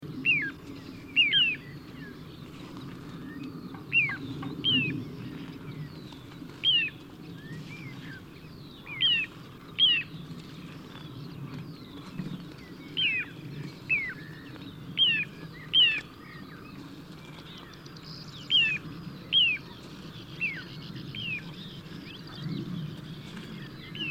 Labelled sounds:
Little Ringed Plover (Charadrius dubius)
- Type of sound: call
- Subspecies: curonicus
- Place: Daszewice, Wielkopolskie Voivodeship, Poland
- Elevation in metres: 80
- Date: 2013-06-09 18:00
- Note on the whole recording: Two individuals near a gravel pit